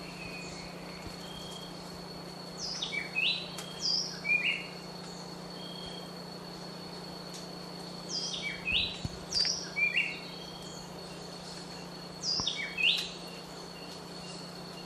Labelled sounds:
Bar-winged Wood Wren (Henicorhina leucoptera)
- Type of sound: song